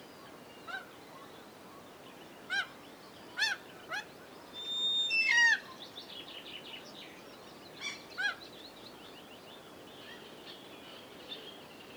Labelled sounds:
Common Gull (Larus canus)